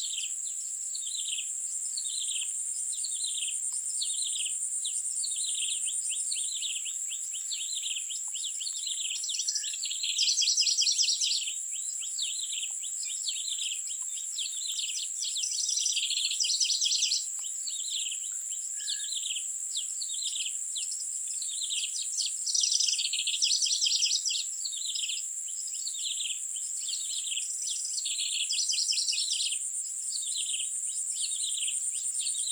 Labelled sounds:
Pallas's Grasshopper Warbler (Helopsaltes certhiola)
- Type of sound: song